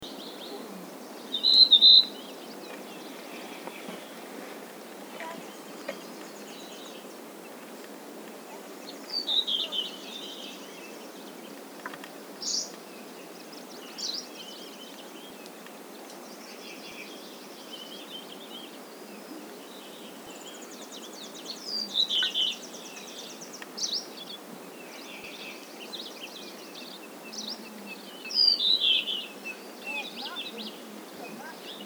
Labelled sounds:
Firethroat (Calliope pectardens)
- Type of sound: song
- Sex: male
- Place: Wolong-Balangshan Rd, bends below tunnel, Sichuan, China
- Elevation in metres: 3100
- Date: 2012-06-02 14:30